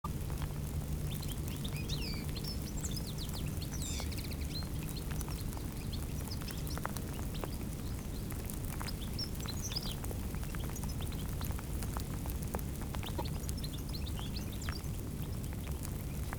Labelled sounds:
European Goldfinch (Carduelis carduelis)
- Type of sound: call, subsong
- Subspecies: volgensis
- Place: Novocheboksarsk, gorod Novocheboksarsk, Chuvashia, Russian Federation
- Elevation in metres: 60
- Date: 2013-10-27 10:30